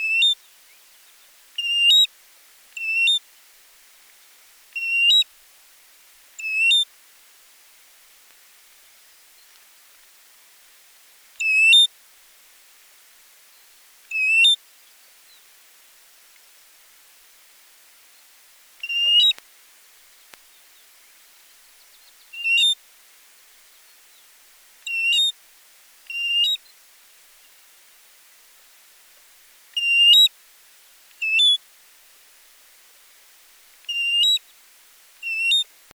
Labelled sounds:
American Golden Plover (Pluvialis dominica)
- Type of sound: call